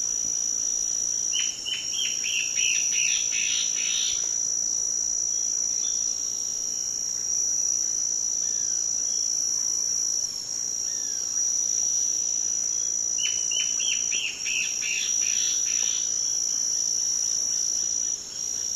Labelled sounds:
Peruvian Warbling Antbird (Hypocnemis peruviana)
- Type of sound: song